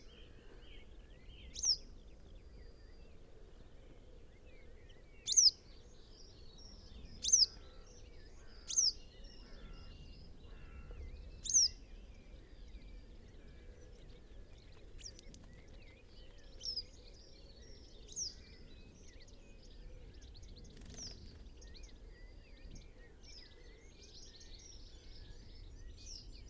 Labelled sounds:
Western Yellow Wagtail (Motacilla flava)
- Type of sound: call, flight call
- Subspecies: flavissima
- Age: adult
- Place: Ryedale District, (near Helperthorpe), North Yorkshire, England, United Kingdom
- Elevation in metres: 90
- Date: 2019-06-07 06:18